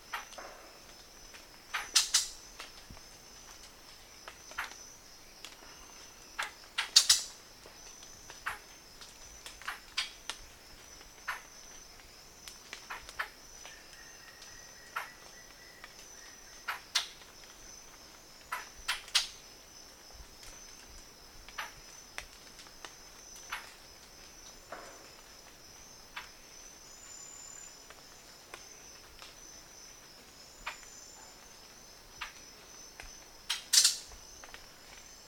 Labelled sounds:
Black-bellied Gnateater (Conopophaga melanogaster)